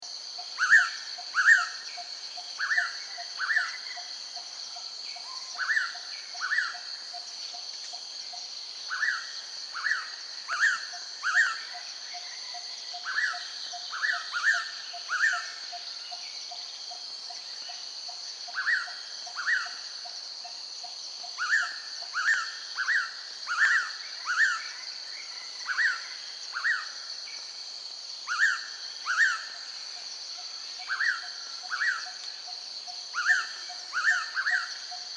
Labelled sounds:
Blue-winged Pitta (Pitta moluccensis)
- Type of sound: song
- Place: Vietnam Cat Tien National Park, Cochinchina, Vietnam